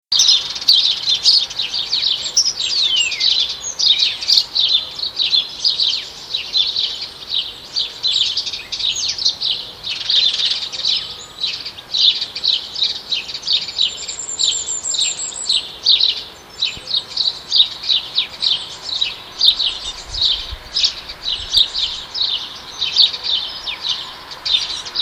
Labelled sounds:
House Sparrow (Passer domesticus)
- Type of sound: call
- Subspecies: domesticus
- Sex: male
- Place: Parentis-en-Born, Landes forest, Aquitaine, France
- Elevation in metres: 40
- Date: 2013-04-18 14:00
- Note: Not modified recording. Chorus of House Sparrows calling from the Cherry-laurel in the garden. Several males are often calling to each other during the breeding period, with chases and some noisy fights